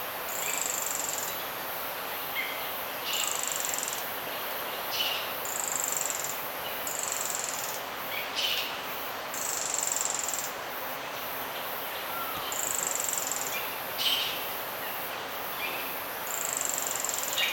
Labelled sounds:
Swynnerton's Robin (Swynnertonia swynnertoni)